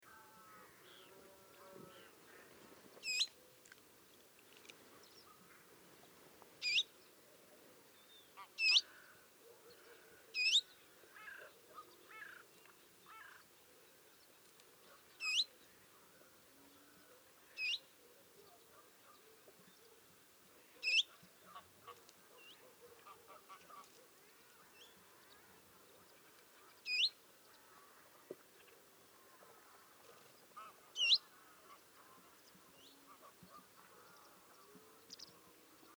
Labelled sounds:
Willow Warbler (Phylloscopus trochilus)
- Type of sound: song
- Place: Crișan, Comuna Crișan, Județul Tulcea, Romania
- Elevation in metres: 0
- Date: 1996-09-26 06:00
- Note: in a bush close to the main river